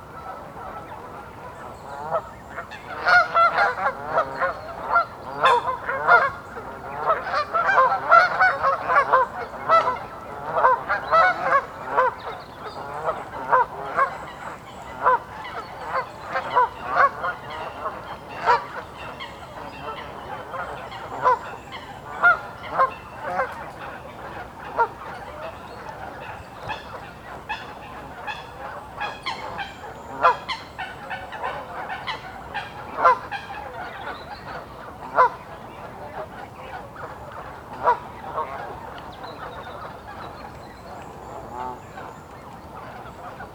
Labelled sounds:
Canada Goose (Branta canadensis)
- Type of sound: call